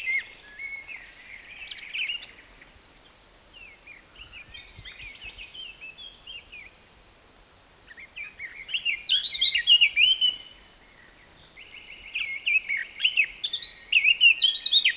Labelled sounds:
Eurasian Blackcap (Sylvia atricapilla)
- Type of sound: song